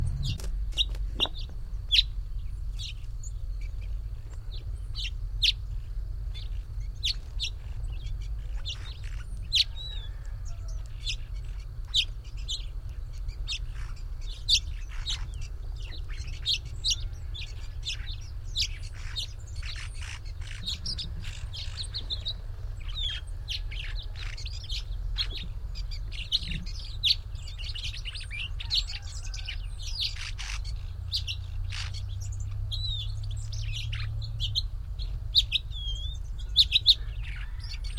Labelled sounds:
House Finch (Haemorhous mexicanus)
- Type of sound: call
- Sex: male
- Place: Los gonzales, San Miguel Allende mexico, Mexico
- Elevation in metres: 2000
- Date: 2015-11-07 08:00